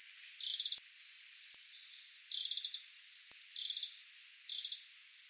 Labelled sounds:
Little Pied Flycatcher (Ficedula westermanni)
- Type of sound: call
- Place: Doi Inthanon National Park, Chiang Mai, Thailand
- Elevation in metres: 1600
- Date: 2015-02-21 09:00